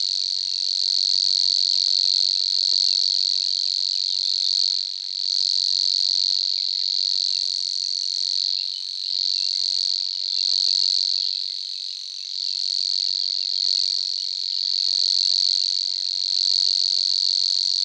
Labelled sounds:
Savi's Warbler (Locustella luscinioides)